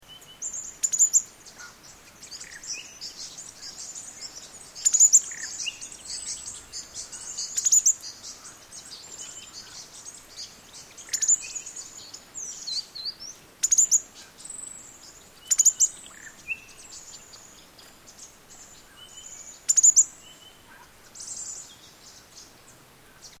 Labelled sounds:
Buff-rumped Thornbill (Acanthiza reguloides)
- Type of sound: call
- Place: Capertee Valley, NSW, Australia
- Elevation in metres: 377
- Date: 1999-07-13 14:32